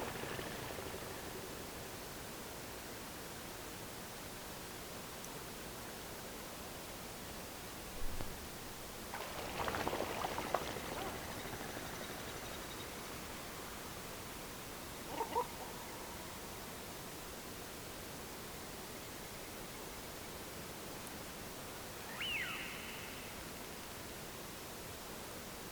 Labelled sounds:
Baikal Teal (Sibirionetta formosa)
- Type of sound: song